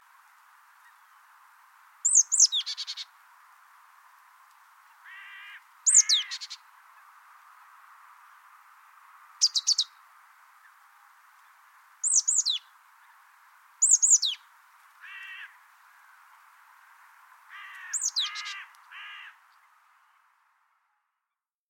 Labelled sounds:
Marsh Tit (Poecile palustris)
- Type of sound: call
- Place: Cudrefin, Broye-Vully, Vaud, Switzerland
- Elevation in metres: 420
- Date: 2016-02-11 09:30